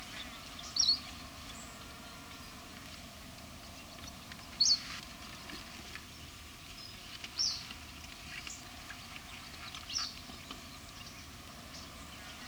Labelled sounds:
Common Chiffchaff (Phylloscopus collybita)
- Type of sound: aberrant, call
- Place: Héliport CROSS Gris Nez (near Audinghen), Pas-de-Calais, Hauts-de-France, France
- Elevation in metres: 50
- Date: 2023-09-08 09:00
- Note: We get many birds uttering odd calls in recent weeks